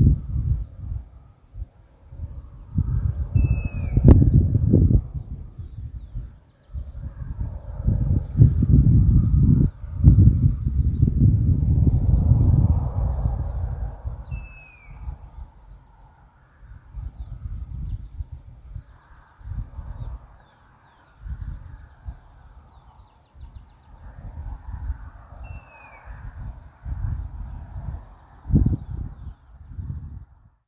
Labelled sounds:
Striped Owl (Asio clamator)
- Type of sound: call